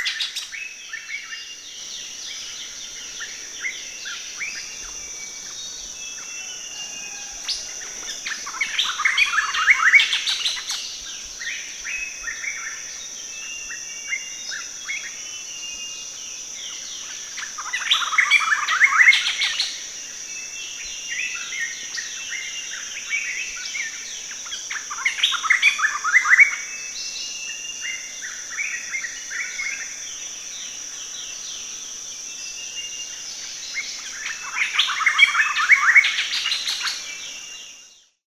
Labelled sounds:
Joyful Greenbul (Chlorocichla laetissima)
- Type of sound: song